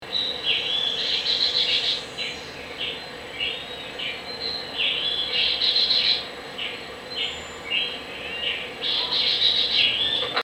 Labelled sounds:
Chestnut-bellied Euphonia (Euphonia pectoralis)
- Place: Km 04 - Laurentino - Santa Catarina, Brazil
- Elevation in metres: 350
- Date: 2008-11-02 10:00